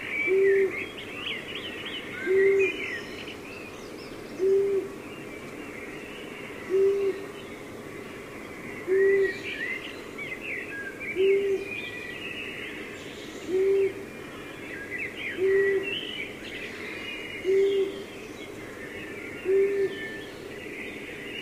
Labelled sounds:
Long-eared Owl (Asio otus)
- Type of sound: call